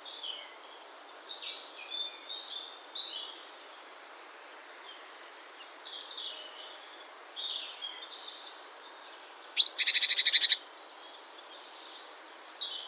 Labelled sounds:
Great Tit (Parus major)
- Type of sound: call